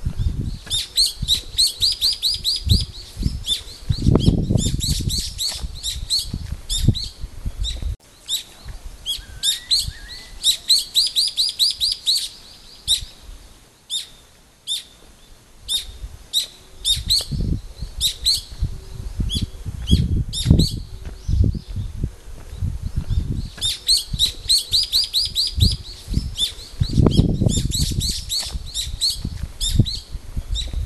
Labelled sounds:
Brown-eared Bulbul (Hypsipetes amaurotis)
- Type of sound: call